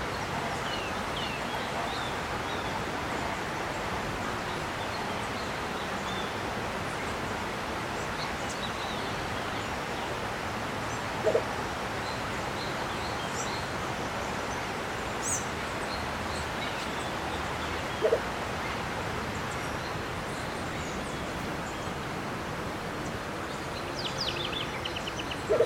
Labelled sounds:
Andean Motmot (Momotus aequatorialis)
- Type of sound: song